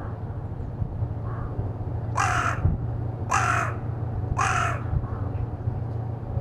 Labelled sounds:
Hooded Crow (Corvus cornix)
- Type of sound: call
- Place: L'vivs'ka city council (near L'viv), Lviv Oblast, Ukraine
- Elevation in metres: 320
- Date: 2021-02-16 13:00